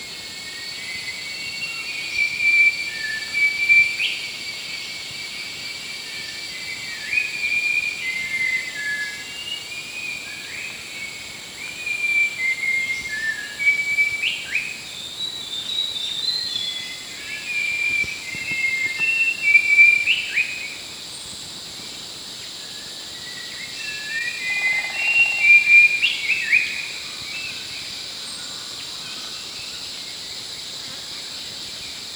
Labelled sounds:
Rufous-crowned Babbler (Malacopteron magnum)
- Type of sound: call, duet, song
- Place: Sandakan District (near Sandakan), Bahagian Sandakan, Sabah, Malaysia
- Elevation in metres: 60
- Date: 1982-12-27 10:30
- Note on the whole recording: 3-4 birds duetting in middle storey of forest. Same birds as XC663048